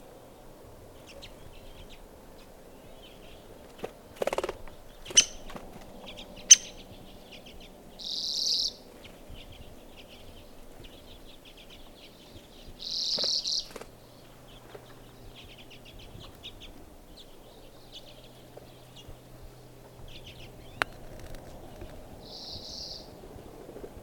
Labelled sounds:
Common Redpoll (Acanthis flammea)
- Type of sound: call, song
- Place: Chad's house, Whitehorse (near Upper Laberge), Yukon, Yukon Territory, Canada
- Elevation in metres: 650
- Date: 2018-03-17 09:05
- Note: Recorded at feeders at a house with birch and white spruce. Noise from the Klondike Highway to the west is also audible, as are calls and wingbeats from a hairy woodpecker. Equipment: Sony PCM-M10 recorder and a Sennheiser ME67 microphone. Edits: trimmed